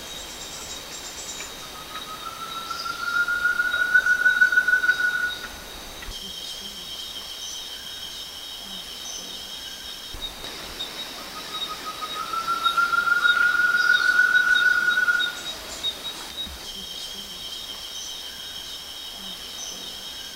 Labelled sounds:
Black-headed Antthrush (Formicarius nigricapillus)
- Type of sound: song